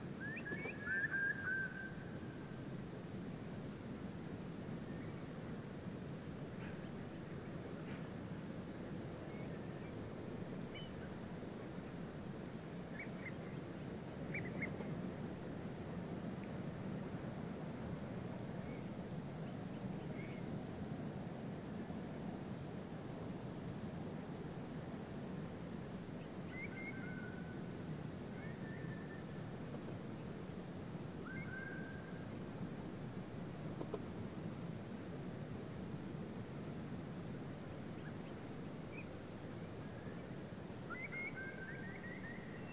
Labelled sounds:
Redwing (Turdus iliacus)
- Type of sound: nocturnal flight call